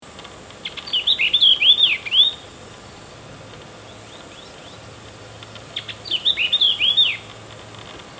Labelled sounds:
Yellow-eyed Babbler (Chrysomma sinense)
- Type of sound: song
- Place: Yeoor hills, Thane, Maharashtra, India
- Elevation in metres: 150
- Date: 2016-07-23 11:06